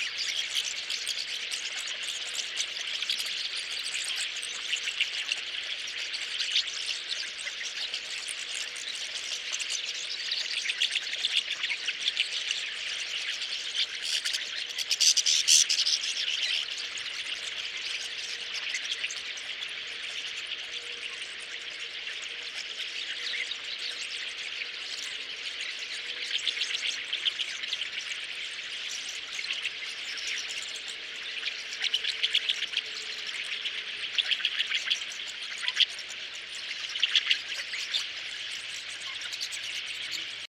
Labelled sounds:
Rosy Starling (Pastor roseus)
- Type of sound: song